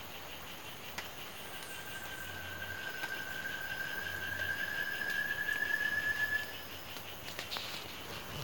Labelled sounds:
Black-headed Antthrush (Formicarius nigricapillus)
- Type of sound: song
- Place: El Diviso, Narino, Colombia
- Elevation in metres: 650
- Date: 2018-10-21 09:30